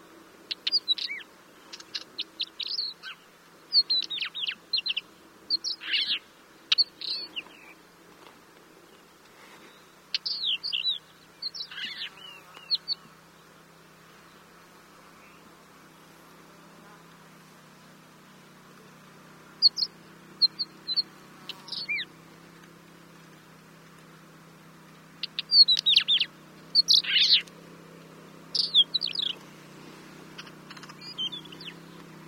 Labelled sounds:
Northern Wheatear (Oenanthe oenanthe)
- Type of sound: song